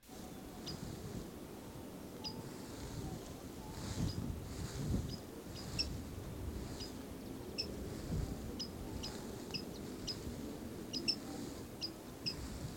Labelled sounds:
Solitary Sandpiper (Tringa solitaria)
- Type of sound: call
- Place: Cundinamarca, Bogotá D.C., Parque La Florida, Colombia
- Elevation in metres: 2600
- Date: 1994-01-22